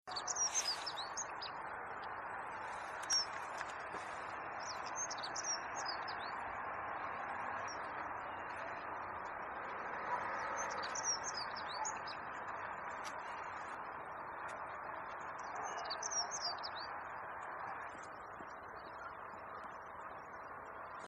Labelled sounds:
Dunnock (Prunella modularis)
- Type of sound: song
- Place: Praia Norte, Viana do Castelo, Portugal
- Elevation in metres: 0
- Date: 2019-02-03 11:13